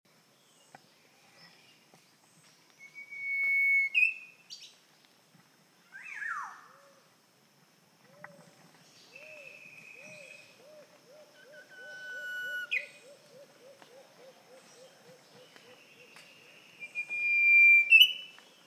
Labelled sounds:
Tanimbar Bush Warbler (Horornis carolinae)
- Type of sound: song
- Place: Tanimbar Islands: Site 1 Yamdena, Maluku, Indonesia
- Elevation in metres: 40
- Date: 2012-08-19 09:03